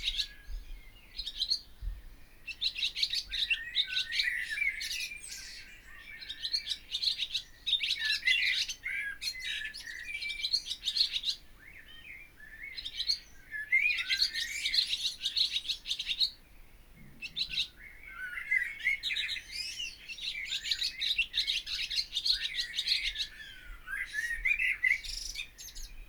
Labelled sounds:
Barn Swallow (Hirundo rustica)
- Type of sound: song